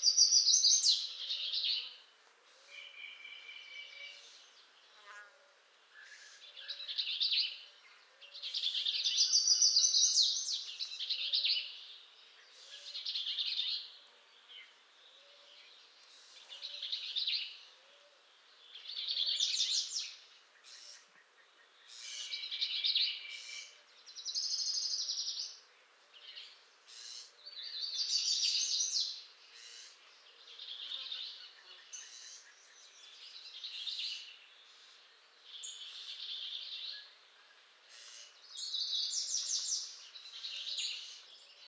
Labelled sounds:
American Yellow Warbler (Setophaga aestiva)